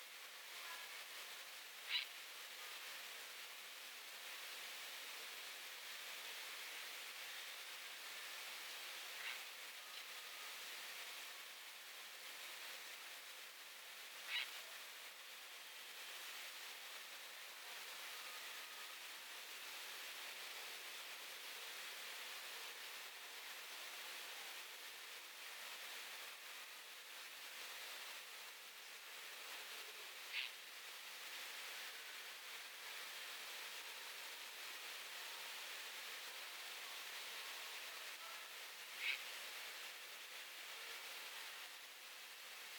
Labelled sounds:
Purple Heron (Ardea purpurea)
- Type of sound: nocturnal flight call
- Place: Plaça Vila VNG - Catalunya, Spain
- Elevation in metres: 20
- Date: 2022-09-06 02:41